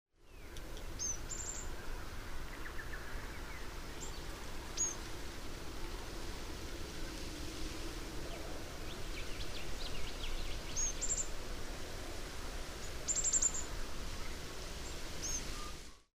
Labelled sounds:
Buff-rumped Thornbill (Acanthiza reguloides)
- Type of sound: call
- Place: Point Addis, Victoria, Australia
- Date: 2023-10-13 08:00